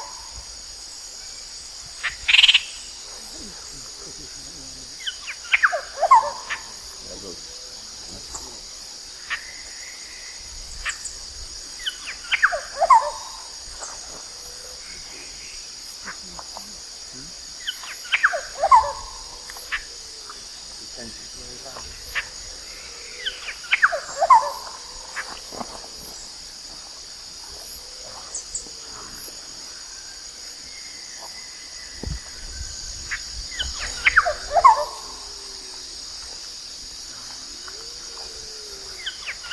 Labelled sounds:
Dusky-brown Oriole (Oriolus phaeochromus)
- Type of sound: song